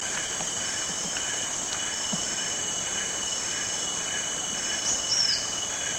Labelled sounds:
Ruby-cheeked Sunbird (Chalcoparia singalensis)
- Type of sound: song
- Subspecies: borneana
- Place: Sabah; Danum Valley, Malaysia
- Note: Previously published on AVoCet as AV4823. Certainty: slightly less than 100%. ID determined by: not specifically indicated; recordist normally sees birds recorded and indicates if any question; similar to XC 19829. GPS: rough estimate from Google Earth. could be calls Recorded Sep 1990